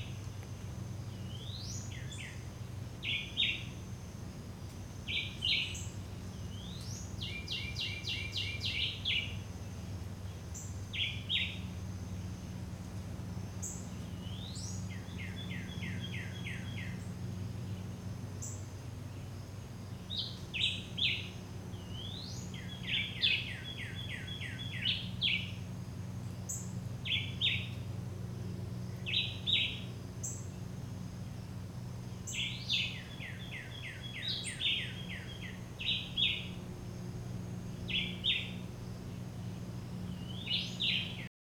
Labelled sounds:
Black-whiskered Vireo (Vireo altiloquus)
- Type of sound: song